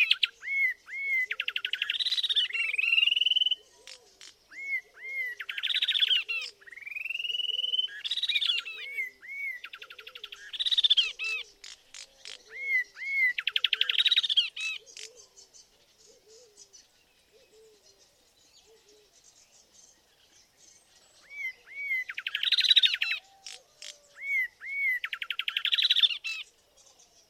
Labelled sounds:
Grey-capped Warbler (Eminia lepida)
- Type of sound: song